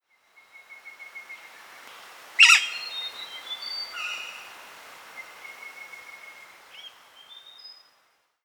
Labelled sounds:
Greater Yellownape (Chrysophlegma flavinucha)
- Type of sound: call
- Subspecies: wrayi
- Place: Kuala Kubu Bharu, Hulu Selangor, Selangor, Malaysia
- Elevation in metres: 1100
- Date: 2017-01-19 08:32